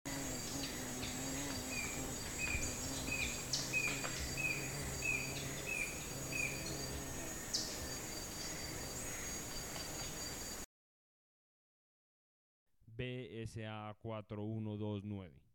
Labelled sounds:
Yellow-throated Antwren (Myrmotherula ambigua)
- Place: PNN Chiribiquete, cuñaré, Colombia
- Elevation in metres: 350
- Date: 2000-01-11